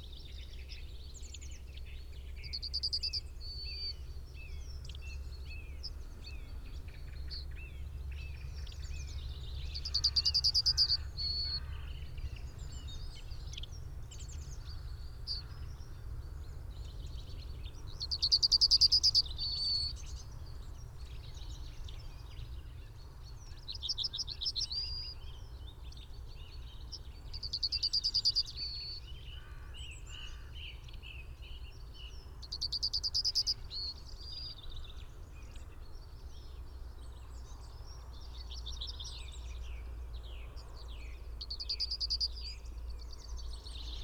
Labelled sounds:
Yellowhammer (Emberiza citrinella)
- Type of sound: song